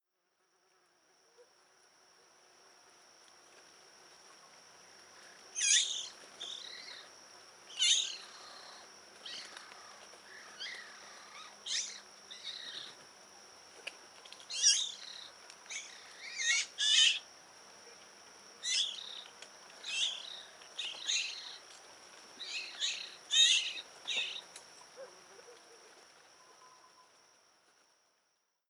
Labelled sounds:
Eurasian Magpie (Pica pica)
- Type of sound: song
- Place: Achaia, Western Greece, Peloponnisos Dytiki Ellada ke Ionio, Greece
- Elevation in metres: 0
- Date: 2017-08-06 06:35